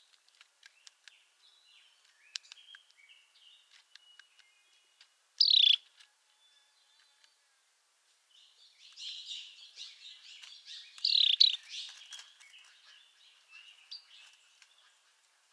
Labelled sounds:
House Wren (Troglodytes aedon)